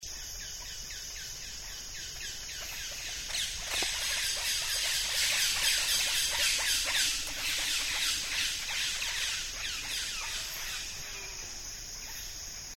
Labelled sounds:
Red-cheeked Parrot (Geoffroyus geoffroyi)
- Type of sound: flight call
- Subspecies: cyanicollis
- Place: Foli, Halmahera, Indonesia
- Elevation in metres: 150
- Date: 2011-08-22 06:10
- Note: small group of birds in flight